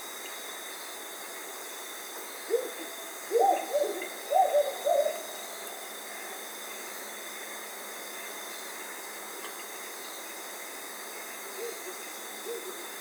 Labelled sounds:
African Wood Owl (Strix woodfordii)